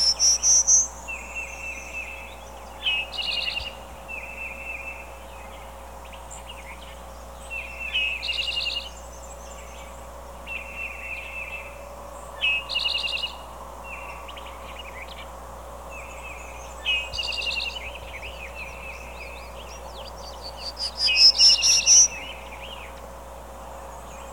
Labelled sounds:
Prairie Warbler (Setophaga discolor)
- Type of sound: song